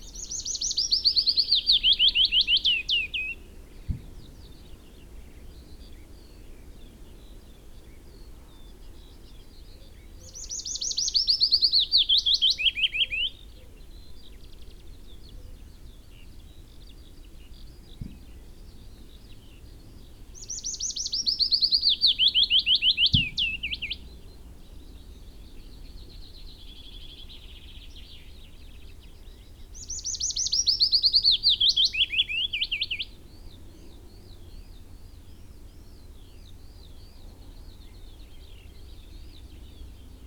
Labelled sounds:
Willow Warbler (Phylloscopus trochilus)
- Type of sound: song